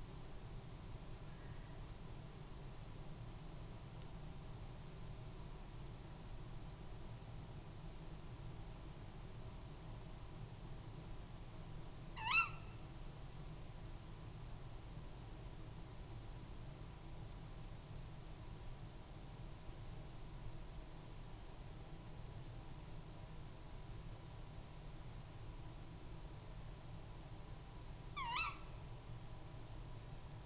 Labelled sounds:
Tawny Owl (Strix aluco)